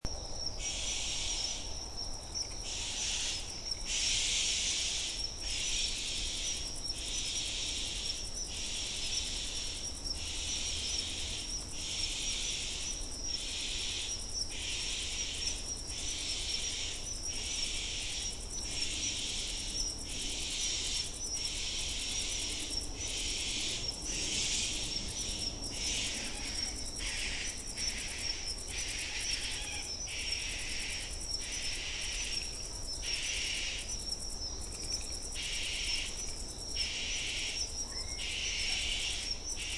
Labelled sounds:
Australian Masked Owl (Tyto novaehollandiae)
- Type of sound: begging call, adult bill clatter and screech, fox
- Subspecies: novaehollandiae
- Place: Margaret River, Shire of Augusta-Margaret River, Western Australia, Australia
- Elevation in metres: 90
- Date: 2018-03-13 21:00